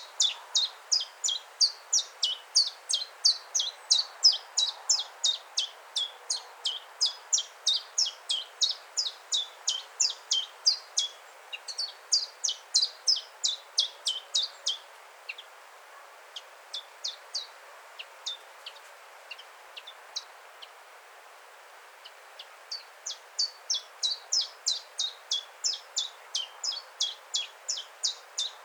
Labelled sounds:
Common Chiffchaff (Phylloscopus collybita)
- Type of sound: subsong